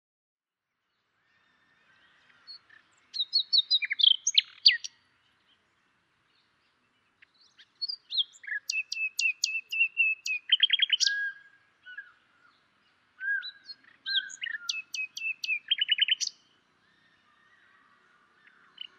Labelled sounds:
Common Nightingale (Luscinia megarhynchos)